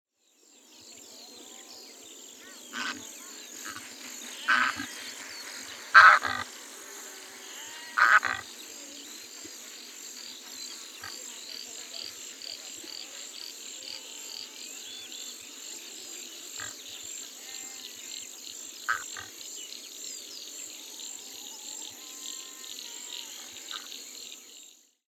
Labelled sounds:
Cape Barren Goose (Cereopsis novaehollandiae)
- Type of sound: call
- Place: Waterhouse Conservation Area, Tasmania, Australia
- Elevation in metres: 10
- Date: 2020-11-23 09:30